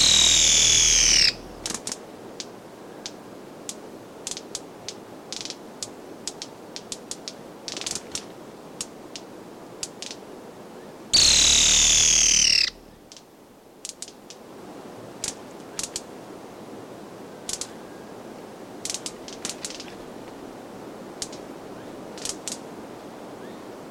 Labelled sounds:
Rufous-headed Pygmy Tyrant (Pseudotriccus ruficeps)
- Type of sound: song